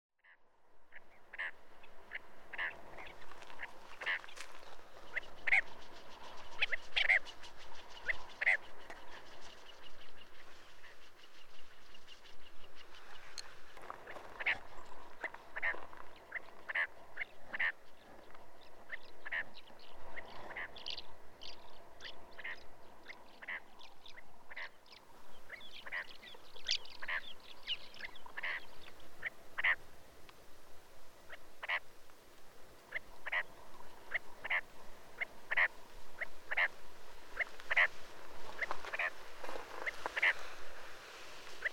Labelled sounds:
Chestnut-bellied Sandgrouse (Pterocles exustus)
- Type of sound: flight call
- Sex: female, male
- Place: Nawatalao lake, Kutch, Gujarat, India
- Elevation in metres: 0
- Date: 2007-03-01 07:00
- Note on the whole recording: very windy, small groups in flight